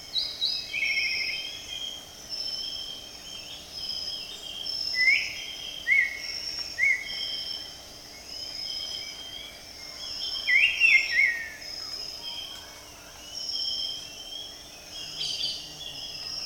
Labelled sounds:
Lawrence's Thrush (Turdus lawrencii)